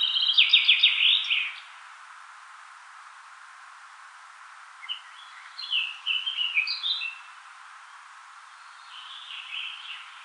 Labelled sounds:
Common Chaffinch (Fringilla coelebs)
- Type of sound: song